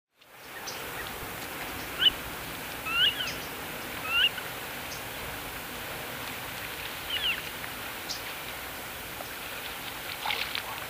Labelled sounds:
Black-necked Grebe (Podiceps nigricollis)
- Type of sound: call
- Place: Otay Lakes, San Diego Co., California, United States
- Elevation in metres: 140
- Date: 2018-10-21 17:41